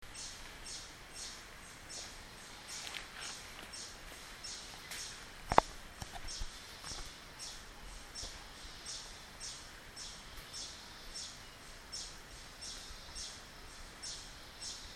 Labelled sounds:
Long-billed Hermit (Phaethornis longirostris)
- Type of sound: song
- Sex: male
- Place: Wimpi, south of Krausirpi, Departamento de gracias a dios, Honduras
- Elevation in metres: 140
- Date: 2020-02-11 12:30
- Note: A lek of male hermits, at least 3 all singing at once, in understory of tropical rainforest